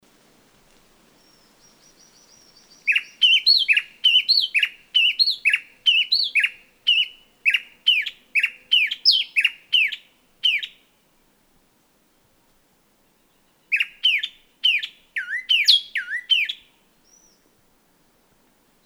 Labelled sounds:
Long-billed Wren (Cantorchilus longirostris)
- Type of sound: canto
- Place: Fazenda Logradouro, Quixada-CE, Ceará, Brazil
- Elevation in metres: 190
- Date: 2017-01-28 07:05